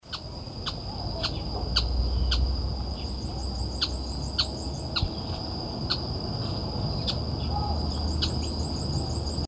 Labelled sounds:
Slaty Spinetail (Synallaxis brachyura)
- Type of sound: call
- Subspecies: chapmani
- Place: Pichincha: Mindo, Ecuador
- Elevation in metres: 1320
- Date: 2002-07-05 17:50